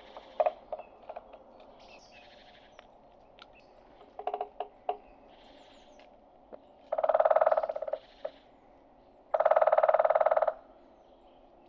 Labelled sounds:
Lesser Spotted Woodpecker (Dryobates minor)